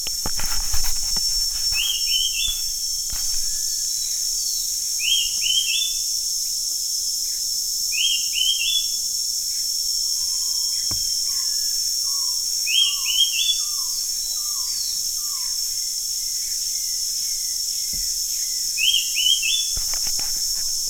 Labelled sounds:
White-chested Babbler (Pellorneum rostratum)
- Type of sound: song
- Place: Jalan Mungkom, Brunei
- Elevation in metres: 50
- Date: 2019-03-25 09:30
- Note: SS assumed but uncertain